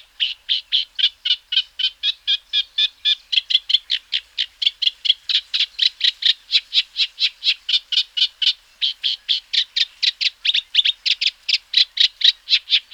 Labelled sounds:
Eurasian Reed Warbler (Acrocephalus scirpaceus)
- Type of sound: song